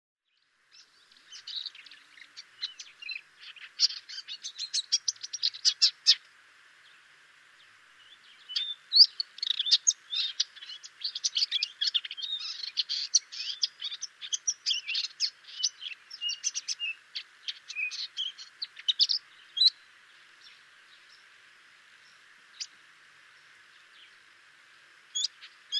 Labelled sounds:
Marsh Warbler (Acrocephalus palustris)
- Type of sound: song
- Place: Letaba area, Kruger National Park, Limpopo, South Africa
- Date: 2013-02-10 08:00